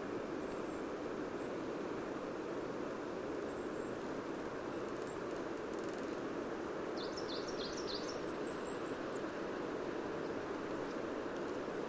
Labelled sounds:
Goldcrest (Regulus regulus)
- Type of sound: call